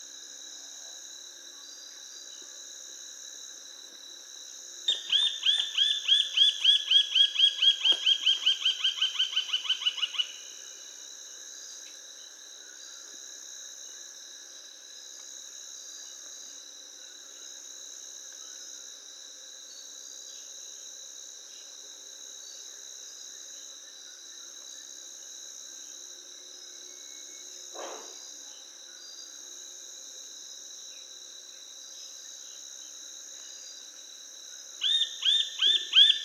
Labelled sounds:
Bay Woodpecker (Blythipicus pyrrhotis)
- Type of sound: song
- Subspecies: sinensis
- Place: Pak Sha O, Sai Kung District, New Territories, Hong Kong, China
- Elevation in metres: 70
- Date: 2019-02-16 06:30
- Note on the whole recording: Evergreen broadleaf secondary forest. Normalised, 8dB NR, 12dB HP 600Hz